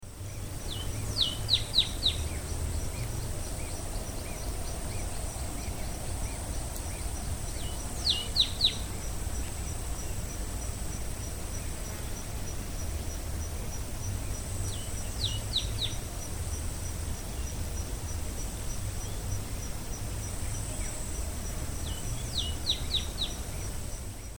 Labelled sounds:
Striped Pipit (Anthus lineiventris)
- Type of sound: song
- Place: Christon Bank, Harare, Zimbabwe
- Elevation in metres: 1380
- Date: 2012-10-26 17:00